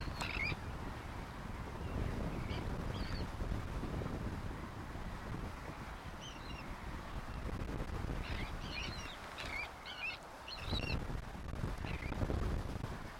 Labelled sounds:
Sandwich Tern (Thalasseus sandvicensis)
- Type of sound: call
- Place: Saintes-Maries-de-la-Mer, Bouches-du-Rhône, Provence-Alpes-Côte d'Azur, France
- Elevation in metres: 0
- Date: 2015-04-02 14:00